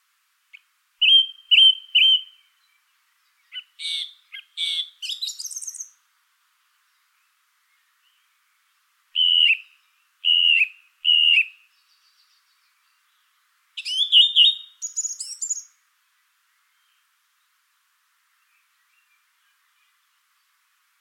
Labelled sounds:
Song Thrush (Turdus philomelos)
- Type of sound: song